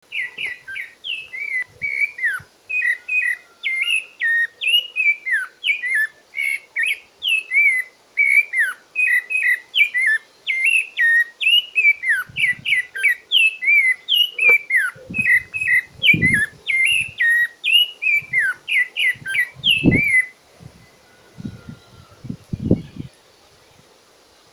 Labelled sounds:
Rufous-bellied Thrush (Turdus rufiventris)
- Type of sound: song
- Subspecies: rufiventris
- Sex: male
- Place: Pelotas, Pelotas, Rio Grande do Sul, Brazil
- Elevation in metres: 10
- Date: 2015-11-06 05:30